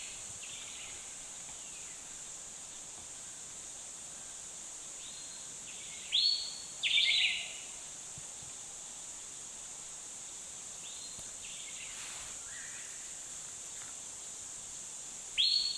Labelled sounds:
Sombre Greenbul (Andropadus importunus)
- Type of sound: call